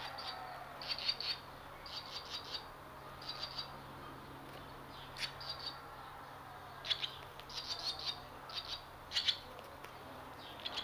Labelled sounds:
Barn Swallow (Hirundo rustica)
- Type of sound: begging call